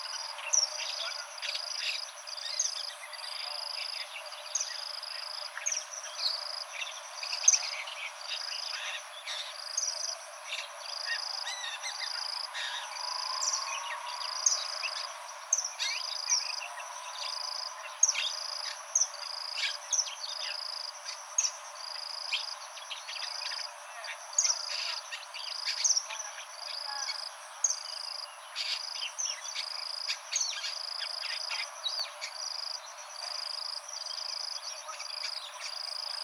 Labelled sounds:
Common Kingfisher (Alcedo atthis)
- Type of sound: call